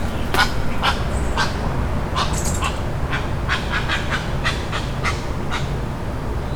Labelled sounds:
Yellow-crowned Night Heron (Nyctanassa violacea)
- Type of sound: call
- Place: Costa del Este, near Panama City, Panama
- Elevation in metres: 0
- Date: 2018-10-21 08:38